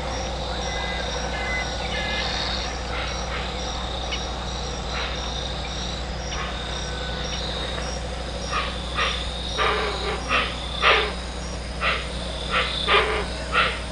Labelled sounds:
Hoatzin (Opisthocomus hoazin)